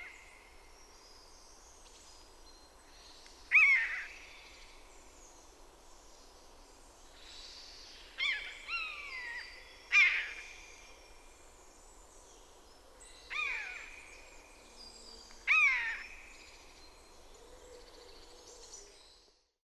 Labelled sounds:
Common Buzzard (Buteo buteo)
- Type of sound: call